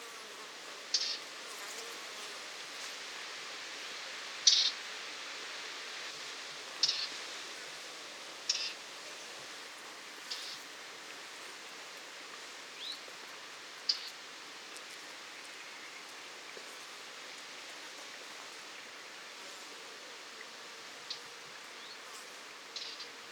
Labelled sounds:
Lesser Whitethroat (Curruca curruca)
- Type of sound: alarm call, call
- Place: Tugrug, Mankhan, Khovd, Mongolia
- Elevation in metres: 1300
- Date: 2022-08-26 09:00